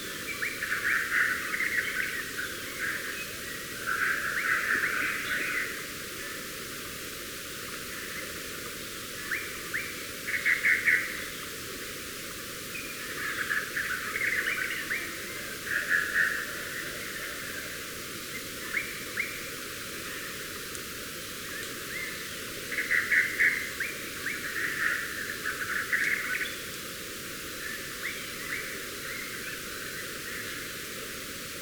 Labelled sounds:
Little Greenbul (Eurillas virens)
- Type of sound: song